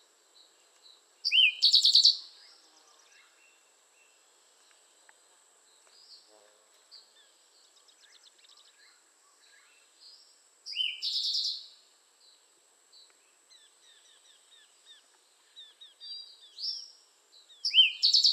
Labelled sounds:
Spotted Towhee (Pipilo maculatus)
- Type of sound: song